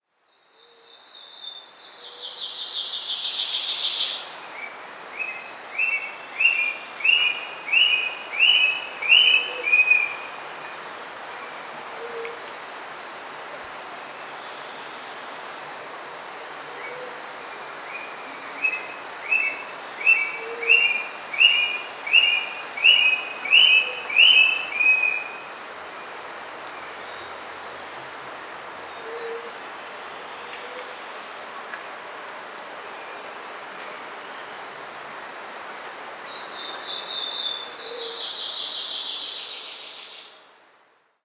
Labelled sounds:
Bright-rumped Attila (Attila spadiceus)
- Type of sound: song
- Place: Reserva Natural Cañon del Río Claro “ El Refugio”, Antioquia, Colombia
- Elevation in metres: 350
- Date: 2012-09-09 07:00
- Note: Borde de bosque al rio, estrato medio.Reference:OHM100_0209